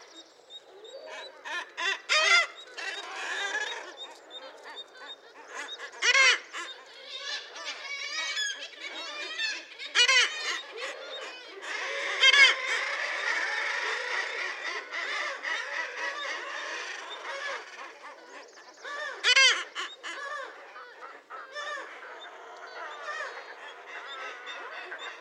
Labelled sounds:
Common Murre (Uria aalge)
- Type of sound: call